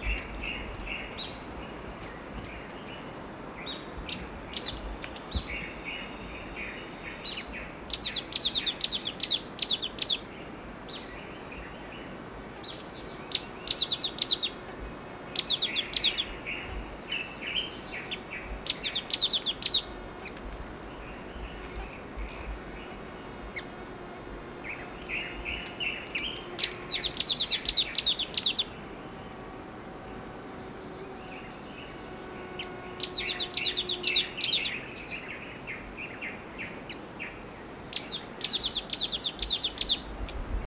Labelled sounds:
Streak-capped Antwren (Terenura maculata)
- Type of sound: song